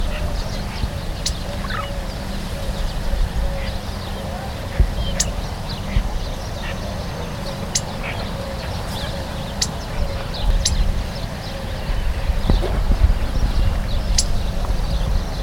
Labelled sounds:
Savi's Warbler (Locustella luscinioides)
- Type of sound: call
- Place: Dubai, United Arab Emirates
- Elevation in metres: 1753
- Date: 2018-01-03 08:00